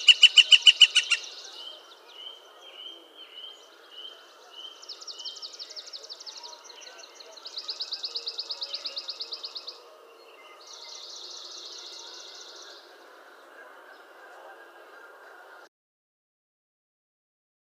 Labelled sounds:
Northern Flicker (Colaptes auratus)